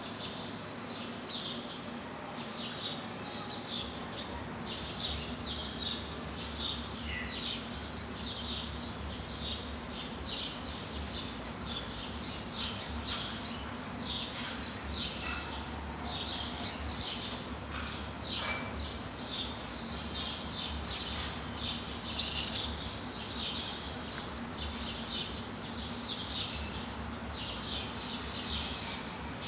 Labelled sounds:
Bananaquit (Coereba flaveola)